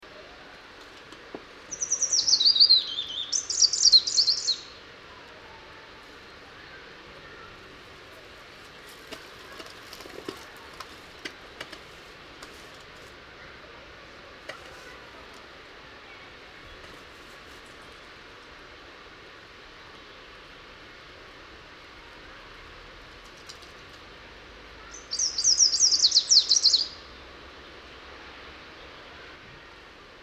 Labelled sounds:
Greenish Warbler (Phylloscopus trochiloides)
- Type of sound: imitation, song
- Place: Kolka, Kolka parish, Talsi Municipality, Latvia
- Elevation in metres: 10
- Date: 2023-05-27 16:30
- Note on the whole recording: Perfect mimicking of Willow Warbler. Here is a longer version: XC806047